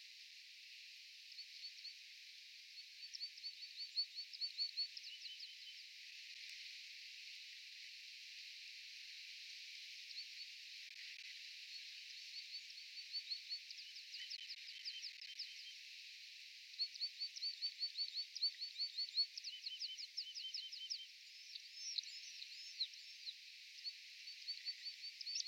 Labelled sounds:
Red-throated Pipit (Anthus cervinus)
- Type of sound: song
- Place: Slettnes, Norrkinn, Finnmark., Norway
- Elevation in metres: 30
- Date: 2016-07-02 09:00
- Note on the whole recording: Strong winds in this coastal landscape close to the coast. Zoom H5 and Telinga placed in Willow bushes for windprotection